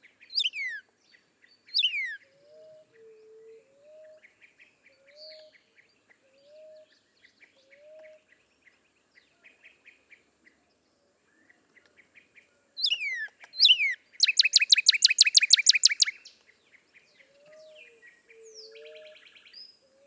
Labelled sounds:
Northern Cardinal (Cardinalis cardinalis)
- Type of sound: song